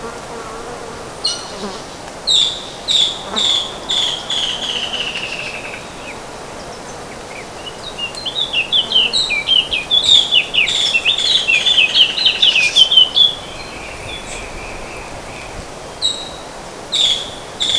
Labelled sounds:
Mangrove Kingfisher (Halcyon senegaloides)
- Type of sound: song
- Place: Pemba North, Ngezi Forest edge, Tanzania
- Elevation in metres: 35
- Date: 2021-01-15 10:58